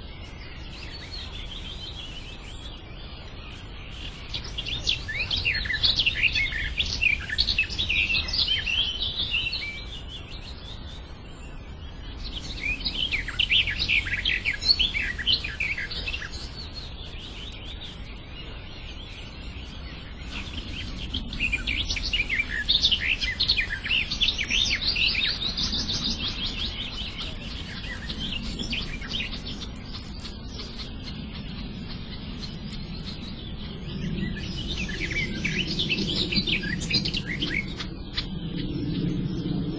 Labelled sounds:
Garden Warbler (Sylvia borin)
- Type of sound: song